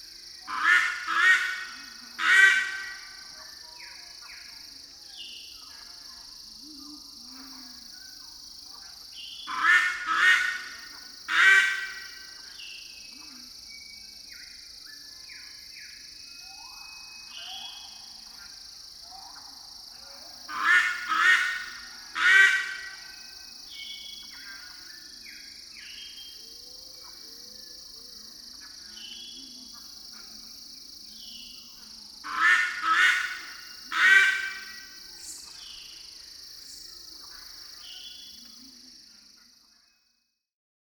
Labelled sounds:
Red-billed Brushturkey (Talegalla cuvieri)